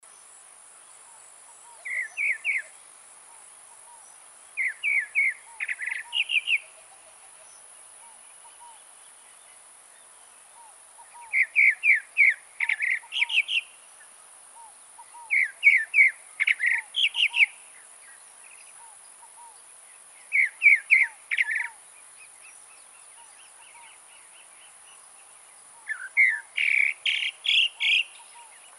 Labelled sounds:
Tropical Mockingbird (Mimus gilvus)
- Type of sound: song
- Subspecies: melanopterus
- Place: Reserva Patevaca, Finca Pastora, Arauca, Colombia
- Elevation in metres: 130
- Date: 2022-11-06 08:42